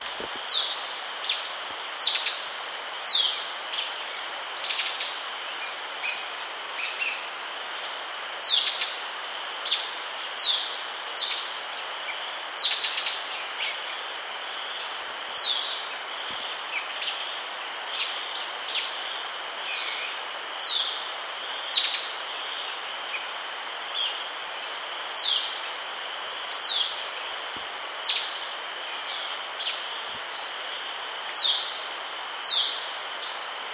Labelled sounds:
Fulvous Shrike-Tanager (Lanio fulvus)
- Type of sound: song
- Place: Regina, Rivière de la Manaré, French Guiana
- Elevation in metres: 50
- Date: 2019-04-22 16:00